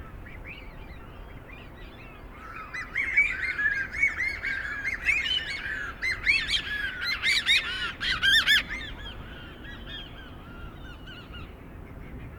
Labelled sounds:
Boyd's Shearwater (Puffinus boydi)